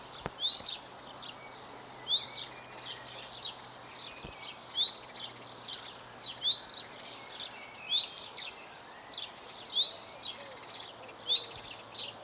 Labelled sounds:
Common Redstart (Phoenicurus phoenicurus)
- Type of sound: alarm call, call
- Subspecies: phoenicurus
- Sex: female
- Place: Riehen, Basel-Stadt, Basel-Stadt, Switzerland
- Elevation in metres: 260
- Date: 2022-05-30 07:00